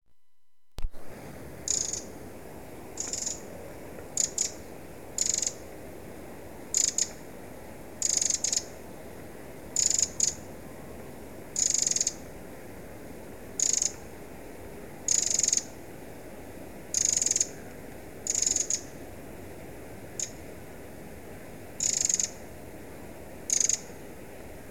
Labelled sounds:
Eurasian Wren (Troglodytes troglodytes)
- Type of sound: call
- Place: Fanel BE, Switzerland
- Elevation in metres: 420
- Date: 2014-01-07 14:00